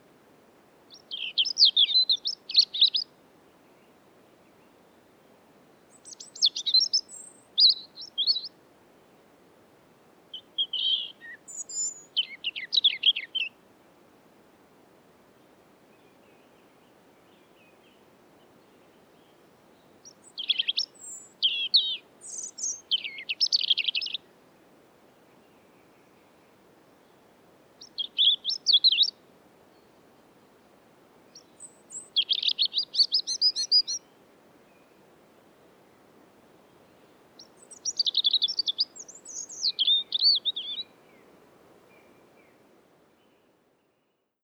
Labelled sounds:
European Robin (Erithacus rubecula)
- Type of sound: song